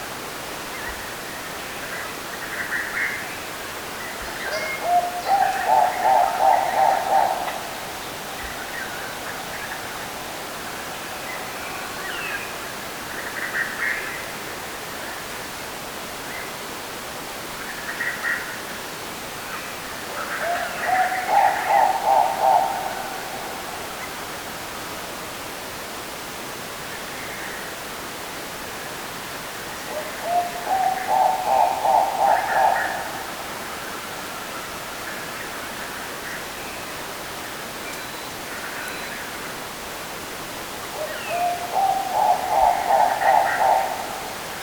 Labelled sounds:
Livingstone's Turaco (Tauraco livingstonii)